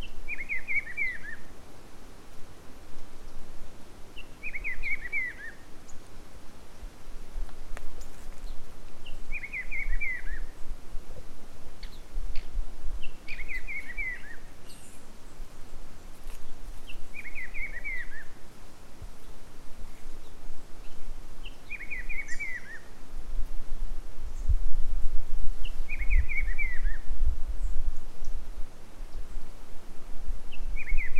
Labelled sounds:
Black-billed Peppershrike (Cyclarhis nigrirostris)